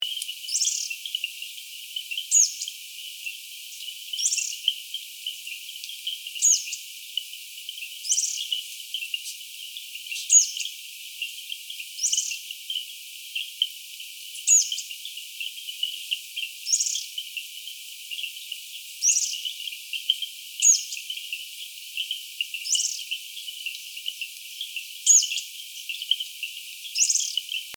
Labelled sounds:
Agile Tit-Tyrant (Uromyias agilis)
- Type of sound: dawn song
- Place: Acanama, Loja, Ecuador
- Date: 2007-12-20 06:00